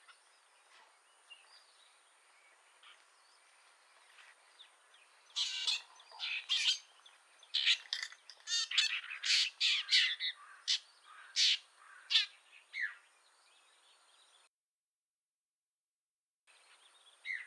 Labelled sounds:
Black Drongo (Dicrurus macrocercus)
- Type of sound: song